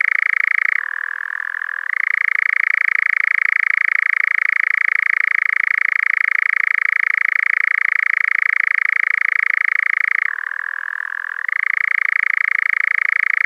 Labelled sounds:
European Nightjar (Caprimulgus europaeus)
- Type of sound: song